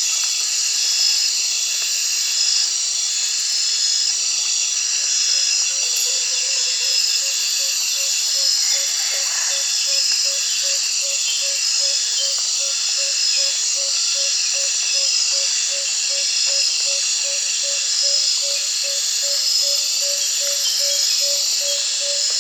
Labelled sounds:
Tawny-bellied Screech Owl (Megascops watsonii)
- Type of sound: song